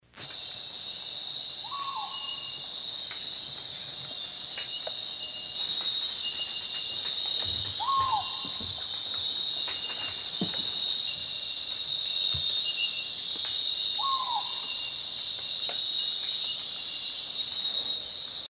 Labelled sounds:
Spectacled Owl (Pulsatrix perspicillata)
- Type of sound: call
- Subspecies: perspicillata
- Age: juvenile
- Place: Pastaza: Kapawi area, left bank Río Pastaza, Ecuador
- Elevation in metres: 200
- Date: 1996-10-23 20:00